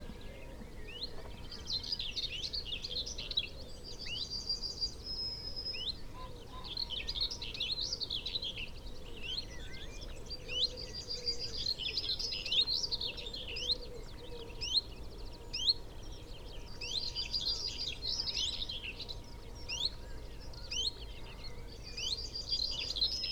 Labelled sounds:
Common Chiffchaff (Phylloscopus collybita)
- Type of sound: call
- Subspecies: collybita
- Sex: female
- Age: adult
- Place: Ryedale District (near Helperthorpe), North Yorkshire, England, United Kingdom
- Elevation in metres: 80
- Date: 2022-06-04 04:56
- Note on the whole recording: Chiffchaff call ... xlr SASS on tripod to Zoom H5 ... unedited ... background noise ... female with food visiting nest site